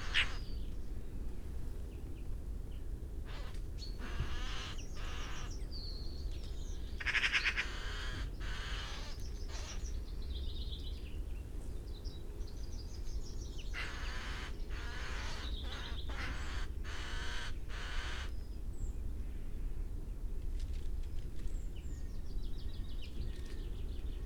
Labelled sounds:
Eurasian Magpie (Pica pica)